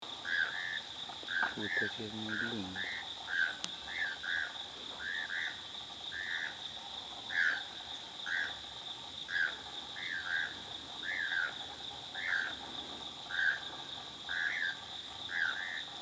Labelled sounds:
Choco Toucan (Ramphastos brevis)
- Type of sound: song
- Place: Area natural el sutu Mistrato, Risaralda, Colombia
- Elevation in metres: 1300
- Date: 2012-10-18 11:30